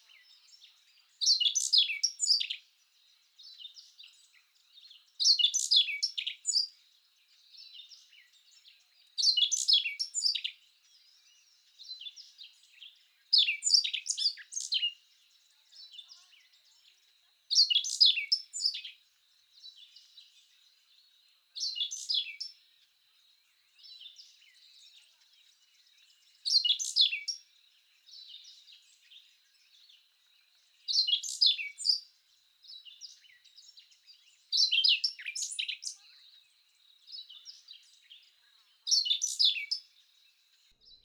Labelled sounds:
Orange-billed Nightingale-Thrush (Catharus aurantiirostris)